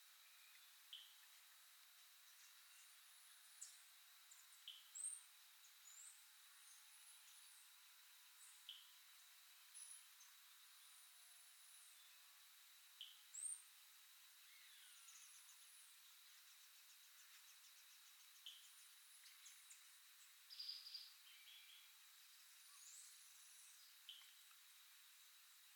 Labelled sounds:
Orange-breasted Fruiteater (Pipreola jucunda)
- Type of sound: call